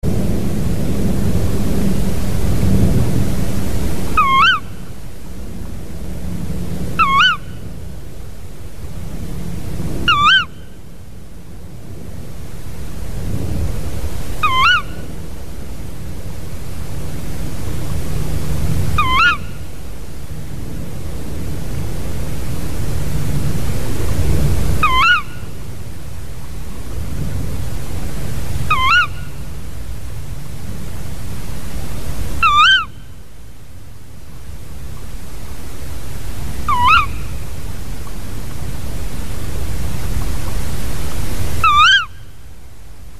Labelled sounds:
Tawny Owl (Strix aluco)
- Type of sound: call, song
- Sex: female
- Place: Vecpils pagasts, Durbe Municipality, Latvia
- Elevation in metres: 70
- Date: 2019-02-28 05:59
- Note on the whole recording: the recording is unedited. it was made from a live-streaming camera set up at the nest of white-tailed sea eagles. the eagle had not laid their eggs yet so the nest was empty at the moment of recording. the nest is on top of a spruce 31.5 m above the ground level. the surrounding forest is a mixed forest with both spruce and broadleaved trees (mainly oaks and birches) with a more open wetland beside it. at the moment of recording it was still pitch black with 1/4 of Moon hiding behind clouds. sunrise was 1.5 hours later so we could not see anything. the bird landed without sound on the nest. the microphone is located under the nest which was at least 50 cm but no more than 1 m thick. there was no wind so the quality of the recording is as good as one can hope. one can hear how the bird turns its head and calls in different directions relative to the microphone